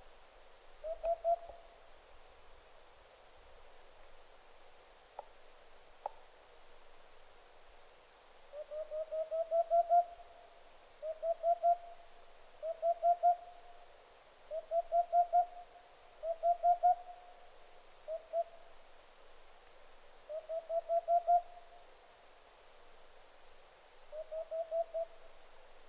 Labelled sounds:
Boreal Owl (Aegolius funereus)
- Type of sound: song